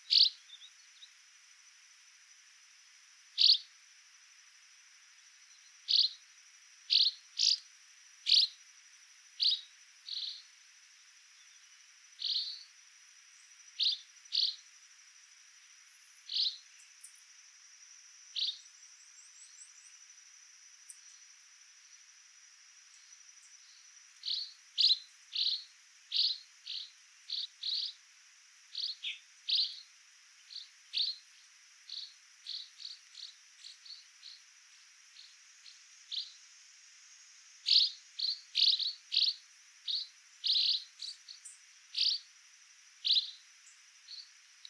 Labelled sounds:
Southern Rough-winged Swallow (Stelgidopteryx ruficollis)
- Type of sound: call